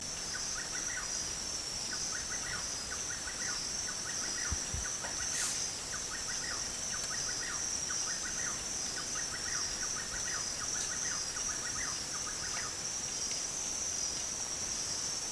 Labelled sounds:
Rufous Nightjar (Antrostomus rufus)
- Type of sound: song
- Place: Junglaven area, Amazonas, Venezuela
- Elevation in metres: 100
- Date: 1993-11-01
- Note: ID certainty 100%. (Archiv. tape 5 side B track 75 seq. A)